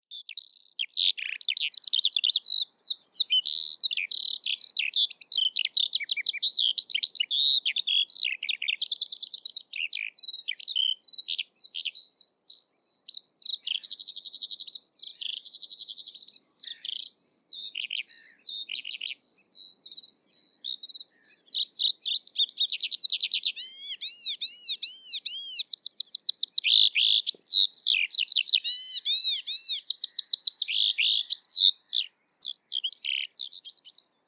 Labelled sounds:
Eurasian Skylark (Alauda arvensis)
- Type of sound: song
- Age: adult
- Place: Daviaud lim025, France
- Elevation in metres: 0
- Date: 2023-04-22 10:00
- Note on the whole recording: Placed on the ground